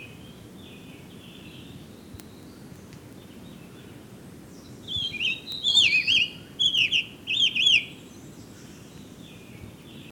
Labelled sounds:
Plumbeous-backed Thrush (Turdus reevei)
- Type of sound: song